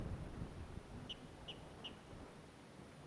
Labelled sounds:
Water Rail (Rallus aquaticus)
- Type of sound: nocturnal flight call
- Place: Gmina Trzebinia, Chrzanów County, Lesser Poland Voivodeship, Poland
- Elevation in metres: 420
- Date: 2022-03-25 23:30